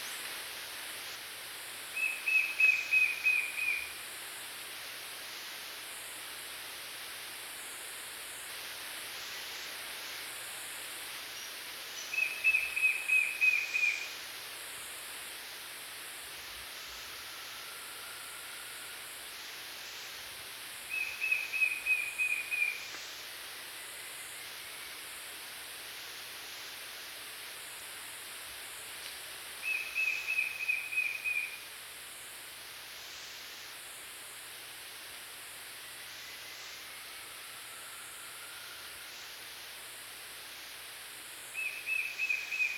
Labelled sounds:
White-shouldered Fire-eye (Pyriglena leucoptera)
- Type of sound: song